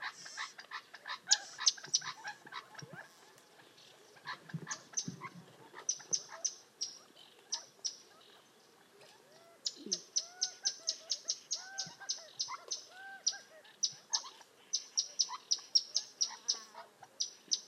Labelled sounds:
Gambel's Quail (Callipepla gambelii)
- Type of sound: call